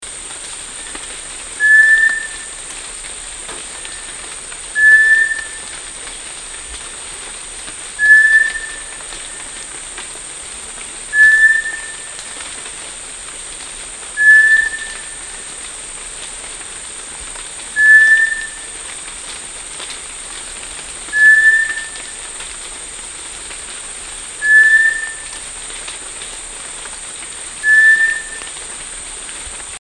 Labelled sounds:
Cinereous Tinamou (Crypturellus cinereus)
- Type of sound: song
- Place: José Miguel de Velasco, Santa Cruz Department, Bolivia
- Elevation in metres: 170
- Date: 2017-04-05 17:00